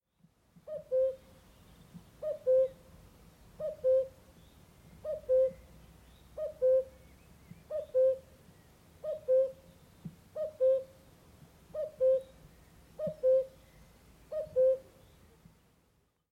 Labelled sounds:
Common Cuckoo (Cuculus canorus)
- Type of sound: song
- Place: Peille, Alpes-Maritimes, Provence-Alpes-Côte d'Azur, France
- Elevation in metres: 950
- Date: 2015-05-02 11:00
- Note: ZOOM H2n